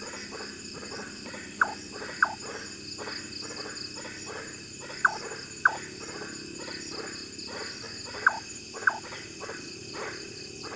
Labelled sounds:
Large-tailed Nightjar (Caprimulgus macrurus)
- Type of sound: song